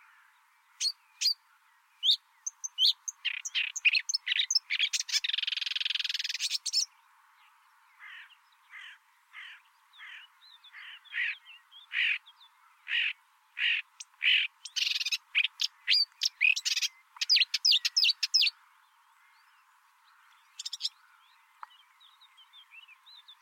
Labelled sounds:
Marsh Warbler (Acrocephalus palustris)
- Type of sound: song